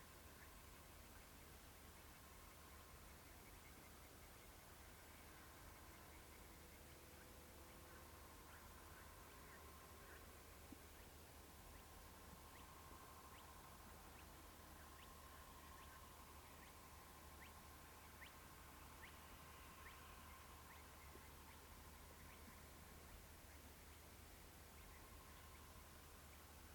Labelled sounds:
Spotted Crake (Porzana porzana)
- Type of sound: song